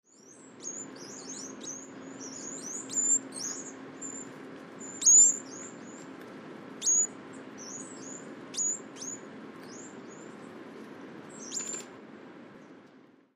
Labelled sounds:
Madeira Firecrest (Regulus madeirensis)
- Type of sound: call
- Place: Nogueira, Parque Natural do Ribeiro Frio, Madeira, Portugal
- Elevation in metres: 600
- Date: 2011-09-03 12:04
- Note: calls of a family, the fledged young being frequently fed by the adults